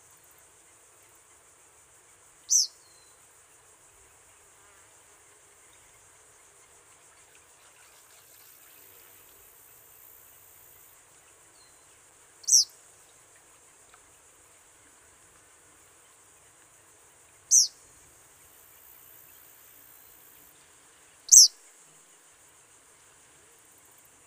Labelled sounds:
Eastern Kingbird (Tyrannus tyrannus)
- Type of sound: call